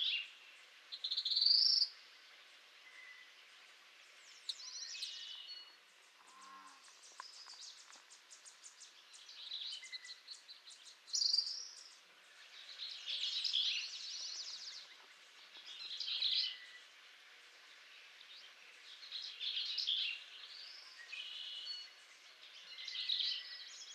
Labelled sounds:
Tropical Kingbird (Tyrannus melancholicus)
- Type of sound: call